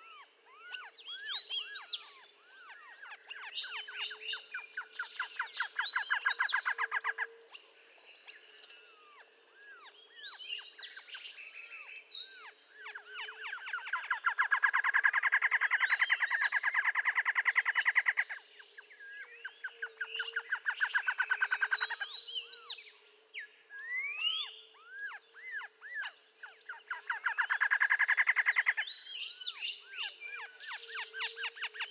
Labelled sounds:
Citreoline Trogon (Trogon citreolus)
- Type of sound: song